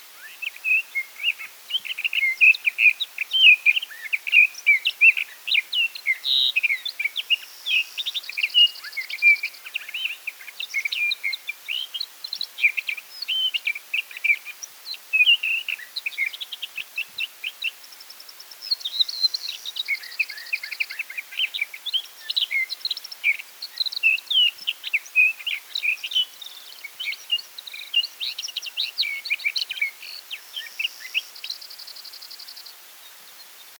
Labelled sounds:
Sage Thrasher (Oreoscoptes montanus)
- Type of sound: song